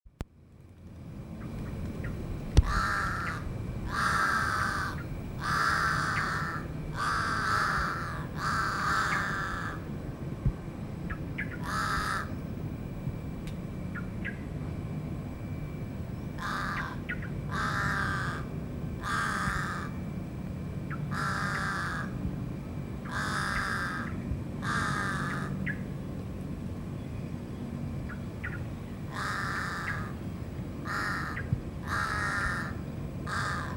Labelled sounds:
Large-billed Crow (Corvus macrorhynchos)
- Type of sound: call
- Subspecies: macrorhynchos
- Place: Nusa Dua lagoon, Badung, Bali, Indonesia
- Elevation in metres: 10
- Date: 2015-10-08 16:00